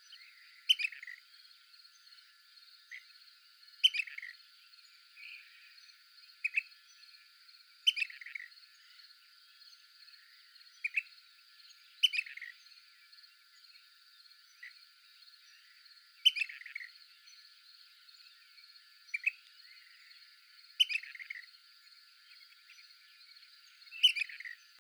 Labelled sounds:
Ash-throated Flycatcher (Myiarchus cinerascens)
- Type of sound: dawn song